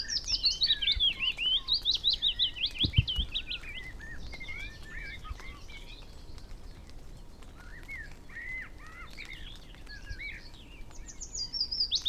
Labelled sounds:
Willow Warbler (Phylloscopus trochilus)
- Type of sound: song